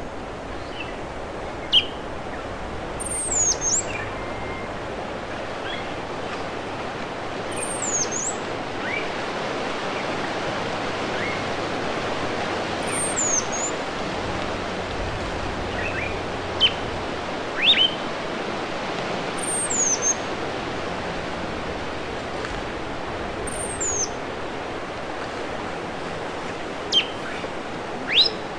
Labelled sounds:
Scaly-breasted Thrasher (Allenia fusca)
- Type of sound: call